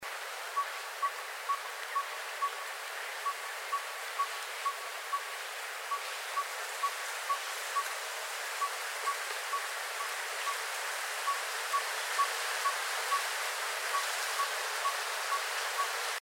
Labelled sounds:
Yellow-rumped Tinkerbird (Pogoniulus bilineatus)
- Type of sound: song
- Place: Coagri, Quinhámel, Biombo, Guinea-Bissau
- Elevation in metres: 10
- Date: 2019-03-08 10:30